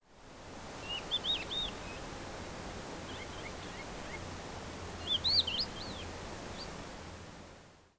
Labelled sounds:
Thekla's Lark (Galerida theklae)
- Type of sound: call
- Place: Metlaoui, Gafsa, Tunisia
- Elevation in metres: 240
- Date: 2016-02-10 10:00